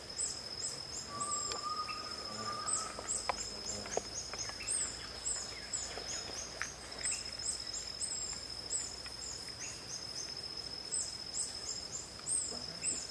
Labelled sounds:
Reddish Hermit (Phaethornis ruber)
- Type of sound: song
- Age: adult
- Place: Trilha do tamanduá - Parque Estadual Altamiro de Moura Pacheco, Goianápolis - Goiás, Brazil
- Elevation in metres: 800
- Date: 2024-01-04 8:50
- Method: in the hand